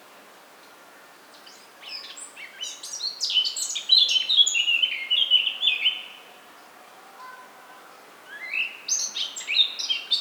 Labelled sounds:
Eurasian Blackcap (Sylvia atricapilla)
- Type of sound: song
- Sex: male
- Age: adult
- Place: Paris, Arrondissement de Paris, Île-de-France, France
- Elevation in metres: 50
- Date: 2020-04-29 11:00
- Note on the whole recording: Blackcap singing from inside a tree in a private garden overlooked by buildings, hence the reverberation. Background sounds: bells, city traffic Distance: <10m Equipment: Sennheiser ME67/K6 + Olympus LS-12 Edits: -6dB HPF at 1400Hz